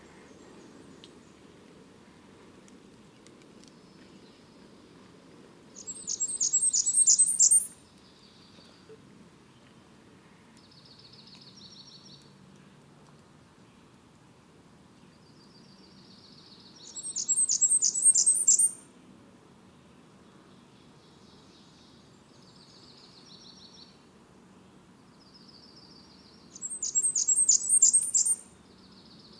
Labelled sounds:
Blackburnian Warbler (Setophaga fusca)
- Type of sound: song
- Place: Temple, Hillsborough County, New Hampshire, United States
- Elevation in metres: 600
- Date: 2021-07-05 10:00